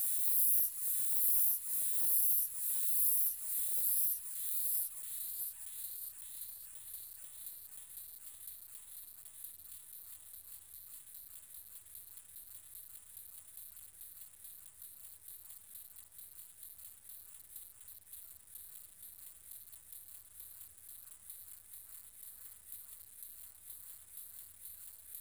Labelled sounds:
Stripe-winged Grasshopper (Stenobothrus lineatus)
- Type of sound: courtship song